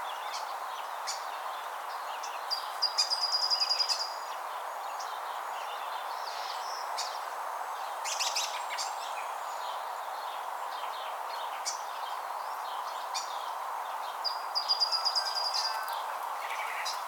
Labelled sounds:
California Towhee (Melozone crissalis)
- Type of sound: song